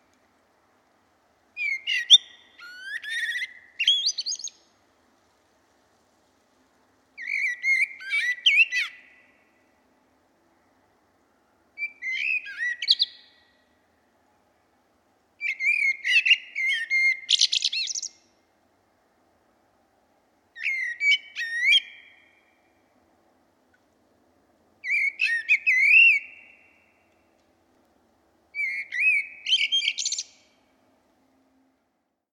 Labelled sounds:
Common Blackbird (Turdus merula)
- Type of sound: song